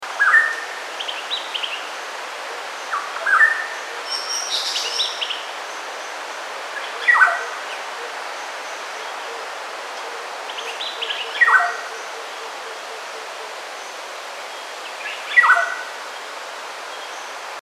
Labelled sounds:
Green-headed Oriole (Oriolus chlorocephalus)
- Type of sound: song
- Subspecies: chlorocephalus
- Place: Comforzi Tea Estate nr Thyolo, Southern Region, Malawi
- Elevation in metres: 1100
- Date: 2015-12-11 10:29
- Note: Response to playback of its own song from this site